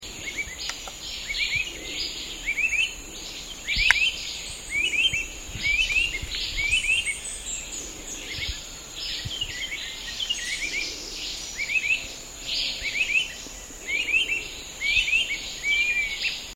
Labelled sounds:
Bright-rumped Attila (Attila spadiceus)
- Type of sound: song
- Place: Estacion biologica de Chamela, Jalisco, Mexico
- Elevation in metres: 60
- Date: 2013-05-27 06:30